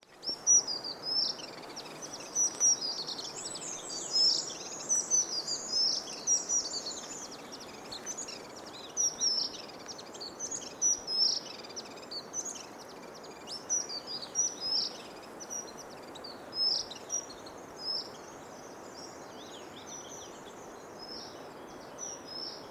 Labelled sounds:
Taiwan Fulvetta (Fulvetta formosana)
- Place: Taiwan, Chiayi County, Taiwan Province
- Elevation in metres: 3200
- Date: 2011-05-21 06:06